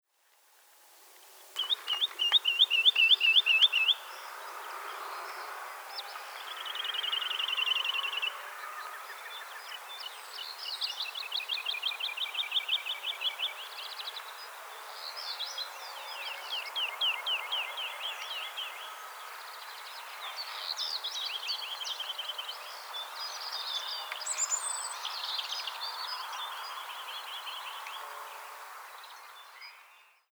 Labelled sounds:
Woodlark (Lullula arborea)
- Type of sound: song, song in flight
- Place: Naturpark Stromberg-Heuchelberg, Baden-Württemberg, Germany
- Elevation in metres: 300
- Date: 2015-03-21